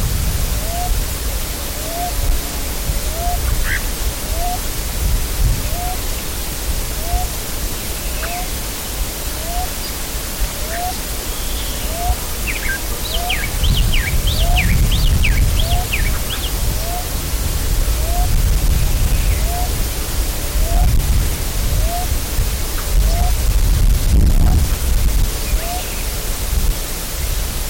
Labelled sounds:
Common Ground Dove (Columbina passerina)
- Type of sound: song